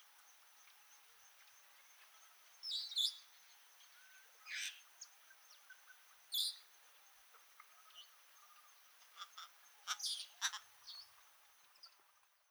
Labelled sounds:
Green Wood Hoopoe (Phoeniculus purpureus)
- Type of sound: begging call, call
- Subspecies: guineensis
- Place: Simal, Fatick, Senegal
- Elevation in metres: 10
- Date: 2017-01-03 07:30
- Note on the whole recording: A juvenile begging for food, adult calling towards end of recording after feeding its young